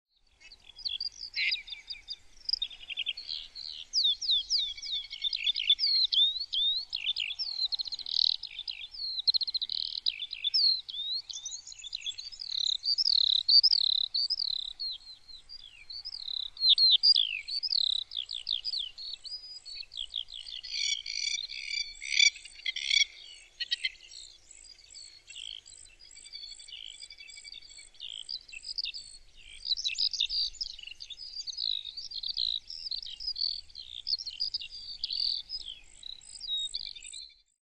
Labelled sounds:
Eurasian Skylark (Alauda arvensis)
- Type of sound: song
- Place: Philip Island, Victoria, Australia
- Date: 2023-10-11 16:00